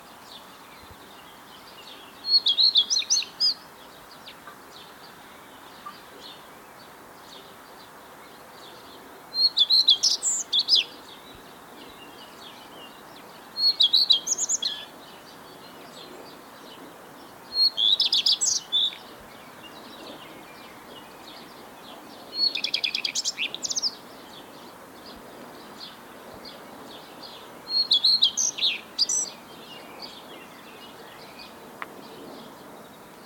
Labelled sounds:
Common Redstart (Phoenicurus phoenicurus)
- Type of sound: song
- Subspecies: phoenicurus
- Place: Riehen, Basel-Stadt, Basel-Stadt, Switzerland
- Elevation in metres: 260
- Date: 2022-05-30 06:55